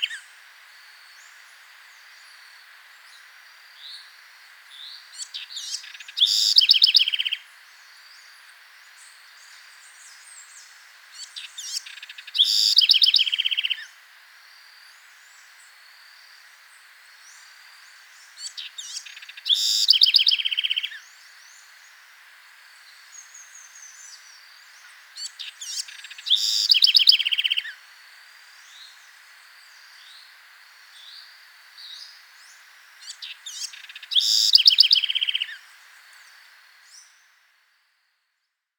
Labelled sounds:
House Wren (Troglodytes aedon)
- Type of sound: song